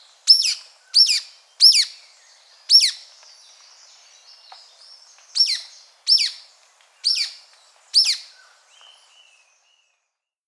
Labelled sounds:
Golden-crowned Flycatcher (Myiodynastes chrysocephalus)
- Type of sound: call
- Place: Cabanas San Isidro, Cosanga Valley, Ecuador
- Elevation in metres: 2000
- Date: 2017-09-15 07:00